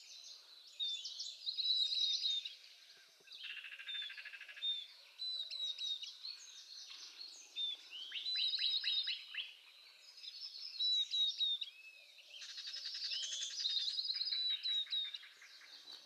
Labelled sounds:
Northern Beardless Tyrannulet (Camptostoma imberbe)
- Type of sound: dawn song